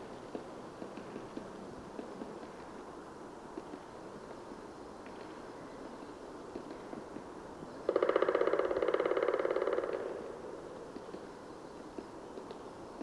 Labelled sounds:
Black Woodpecker (Dryocopus martius)
- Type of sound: drumming